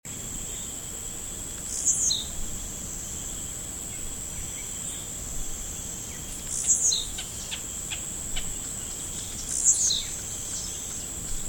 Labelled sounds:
Blue-black Grassquit (Volatinia jacarina)
- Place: Isla de Tierra Bomba, Colombia
- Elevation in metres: 100
- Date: 1996-01-08